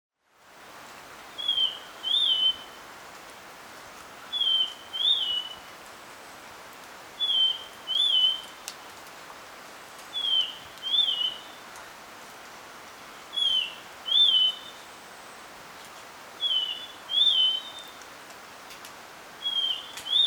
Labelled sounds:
Grey-streaked Honeyeater (Ptiloprora perstriata)